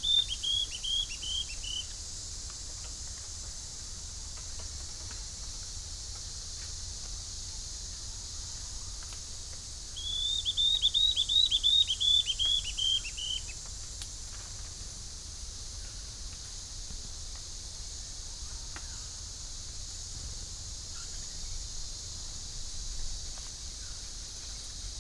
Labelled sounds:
Spotted Antbird (Hylophylax naevioides)